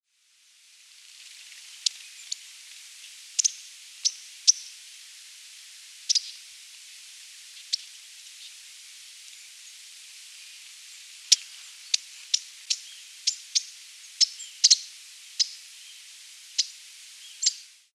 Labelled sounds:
Dark-bellied Cinclodes (Cinclodes patagonicus)
- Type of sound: call
- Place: PN Lanin, Lago Quillen, Neuquen, Argentina
- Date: 2004-05-02